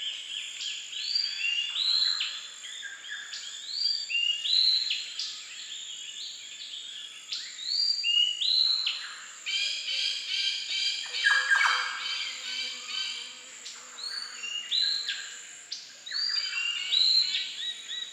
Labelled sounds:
Yellow-breasted Boatbill (Machaerirhynchus flaviventer)
- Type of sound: song